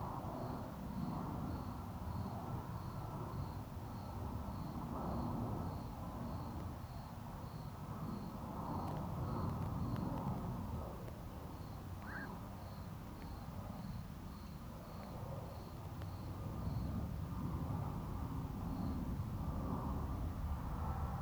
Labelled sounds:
Black-crowned Night Heron (Nycticorax nycticorax)
- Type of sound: nocturnal flight call